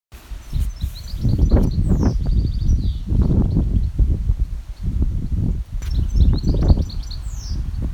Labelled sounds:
European Goldfinch (Carduelis carduelis)
- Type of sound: song
- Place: Oud Gastel, Halderberge, Noord-Brabant, Netherlands
- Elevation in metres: 0
- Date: 2019-06-08 14:48